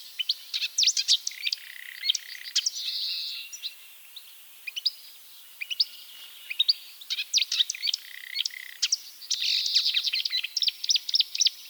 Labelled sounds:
Marsh Warbler (Acrocephalus palustris)
- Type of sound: song